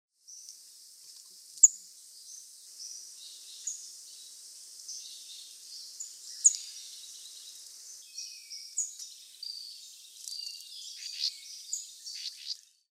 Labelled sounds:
Red-faced Crimsonwing (Cryptospiza reichenovii)
- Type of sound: call
- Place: Chowo forest, Nyika NP, Zambia
- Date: 2017-12-09 08:45